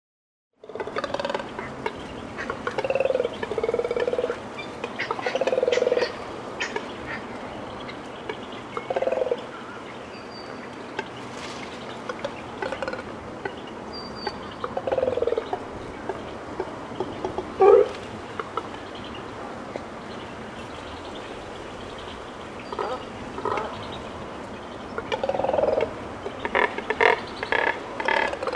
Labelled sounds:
Double-crested Cormorant (Nannopterum auritum)
- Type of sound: call, flight call
- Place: Wakodahatchee Wetlands, Palm Beach County, Florida, United States
- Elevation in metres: 10
- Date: 2014-07-11 14:23
- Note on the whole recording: flight at 1:32, adults on five nests, a few are calling, various calls adult Anhinga at 1:11 plus high-pitched twittering Anhinga nestling faintly calling in background